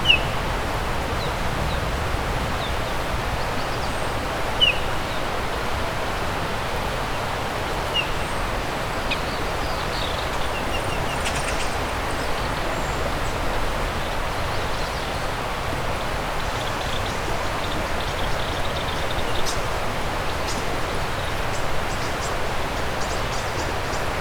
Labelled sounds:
Bullock's Oriole (Icterus bullockii)